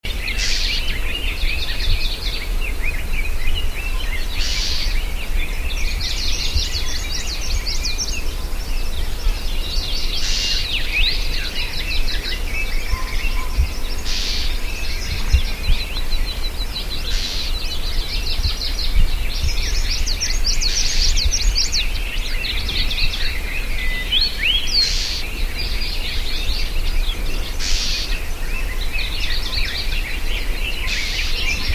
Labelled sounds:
Grey Bush Chat (Saxicola ferreus)
- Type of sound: alarm call
- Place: Hunan province Hu Ping Shan, China
- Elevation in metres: 1800
- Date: 2010-05-25